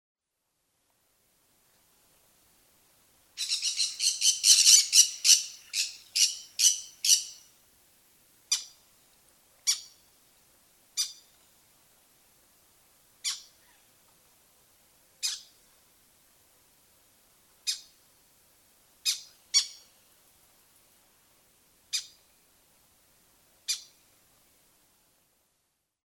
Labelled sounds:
Green-cheeked Parakeet (Pyrrhura molinae)
- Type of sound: call
- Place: Serrania de Acambuco, Tartagal, Salta, Argentina
- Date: 2005-03-23